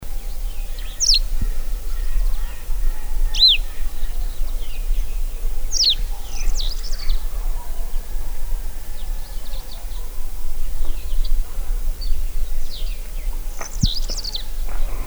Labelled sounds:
Long-billed Pipit (Anthus similis)
- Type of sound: call
- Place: Jemma Escarpment, Ethiopia
- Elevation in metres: 1700
- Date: 2011-10-31 06:20